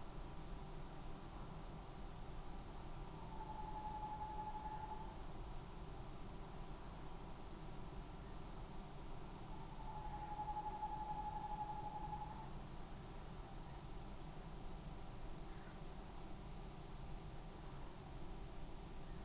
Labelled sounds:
Tawny Owl (Strix aluco)